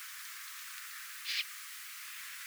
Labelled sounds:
Common Snipe (Gallinago gallinago)
- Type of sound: flight call
- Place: Baie de Goulven, France
- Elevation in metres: 0
- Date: 2023-11-25 14:00
- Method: in the hand